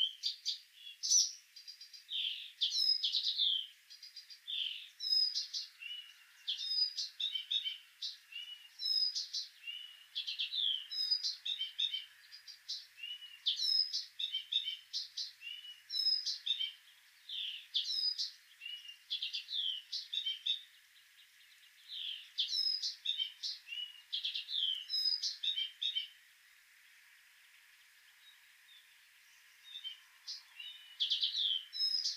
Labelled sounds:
Blyth's Reed Warbler (Acrocephalus dumetorum)
- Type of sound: song